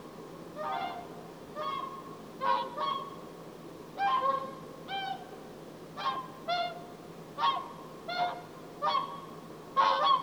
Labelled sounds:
Whooper Swan (Cygnus cygnus)
- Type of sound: nocturnal flight call
- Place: Great Britain (near Ulverston), Cumbria, England, United Kingdom
- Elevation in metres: 20
- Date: 2022-10-11 00:21